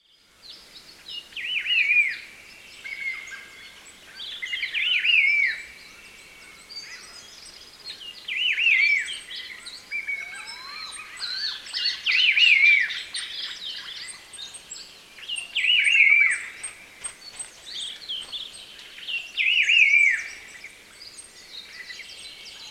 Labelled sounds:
Black-faced Laughingthrush (Trochalopteron affine)
- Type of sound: song
- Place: Sindhupalchok (near Helambu), Bagmati, Central Region, Nepal
- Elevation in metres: 3500
- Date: 2013-03-10 09:00